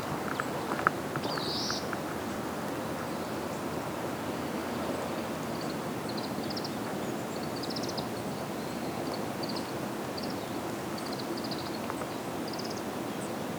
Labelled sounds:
Grey-capped Greenfinch (Chloris sinica)
- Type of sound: call
- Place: Kibi taki Rest house (near Karuizawa), Kitasaku District, Nagano, Japan
- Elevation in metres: 1000
- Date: 2023-10-24 07:30